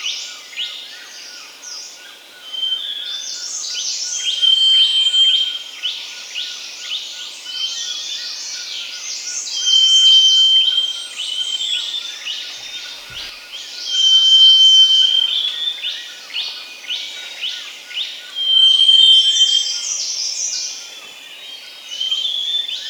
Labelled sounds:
Green Cochoa (Cochoa viridis)
- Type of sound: song